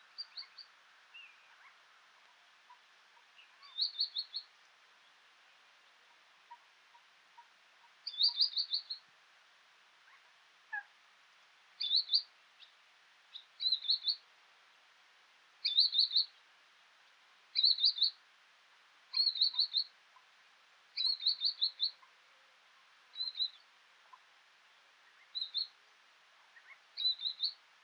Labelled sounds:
Green Sandpiper (Tringa ochropus)
- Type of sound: flight call